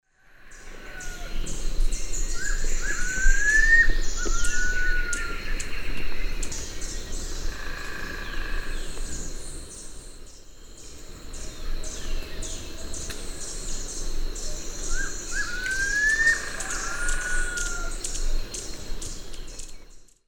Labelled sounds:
Western Striolated Puffbird (Nystalus obamai)
- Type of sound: song
- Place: Napo: Pacto Sumaco road, Ecuador
- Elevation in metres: 1300